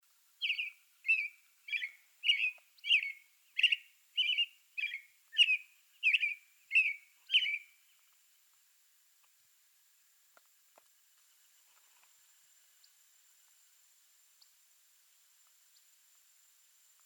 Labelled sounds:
American Robin (Turdus migratorius)
- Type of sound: song
- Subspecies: propinquus
- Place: Telescope Peak, Panamint Mtns., Death Valley N.P., Inyo, California, United States
- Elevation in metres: 2500
- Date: 1995-05-20
- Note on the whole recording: singing at "dawn"; 1st recording of this individual (2nd is XC351863)